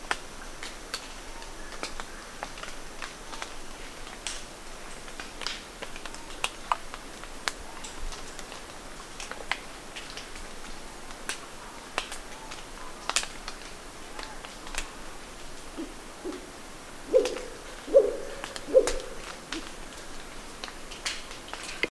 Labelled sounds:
Mottled Owl (Strix virgata)
- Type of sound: song